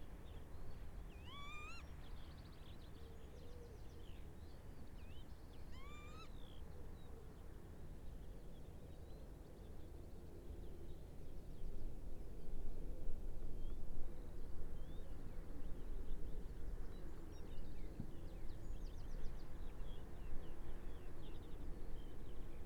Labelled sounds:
Northern Lapwing (Vanellus vanellus)
- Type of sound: call